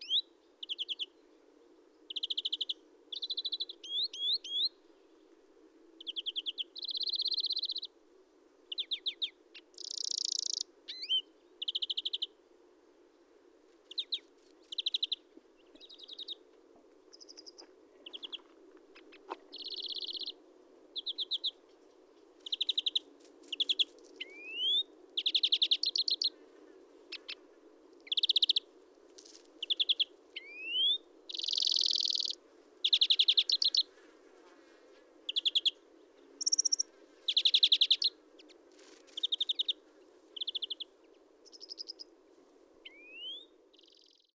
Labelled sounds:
European Greenfinch (Chloris chloris)
- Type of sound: song